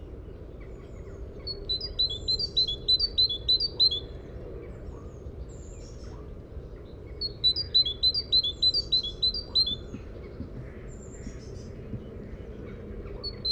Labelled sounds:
Great Tit (Parus major)
- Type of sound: song